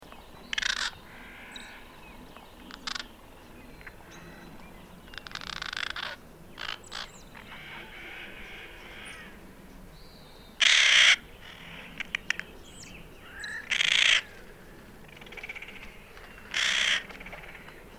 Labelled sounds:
Clark's Nutcracker (Nucifraga columbiana)
- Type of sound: call
- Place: Black Mountain, Conejos Co., Colorado, United States
- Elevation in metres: 3250
- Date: 2012-06-30 07:30
- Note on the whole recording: natural vocalization from a bird that was part of a group of 15-20, feeding on seeding Bristlecone pines. These calls from a bird just after interacting with another of the flock